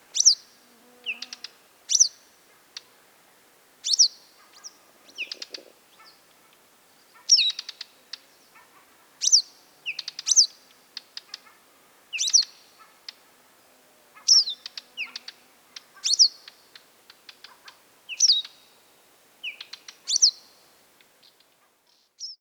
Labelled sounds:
Western Yellow Wagtail (Motacilla flava)
- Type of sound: alarm call